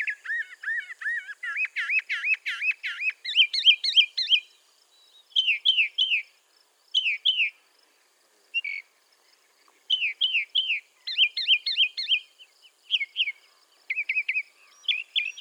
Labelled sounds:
Northern Mockingbird (Mimus polyglottos)
- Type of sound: song